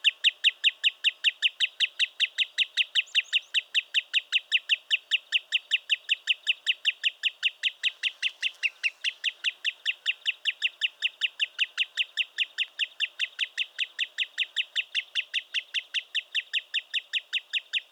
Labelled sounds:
Wood Sandpiper (Tringa glareola)